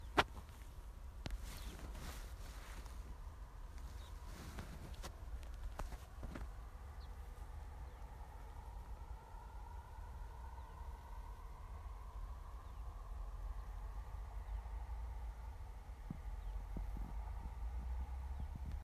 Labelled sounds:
Snow Bunting (Plectrophenax nivalis)
- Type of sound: call, flight call
- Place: Věrovany, Olomouc, Olomoucký kraj, Czech Republic
- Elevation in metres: 220
- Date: 2021-02-18 10:30